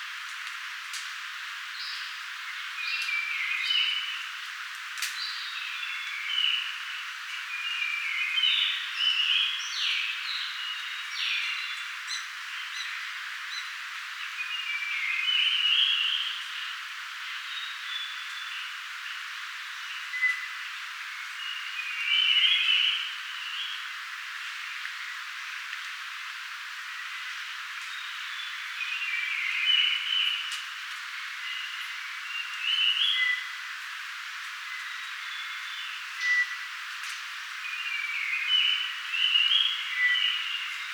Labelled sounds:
Dapple-throat (Arcanator orostruthus)
- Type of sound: song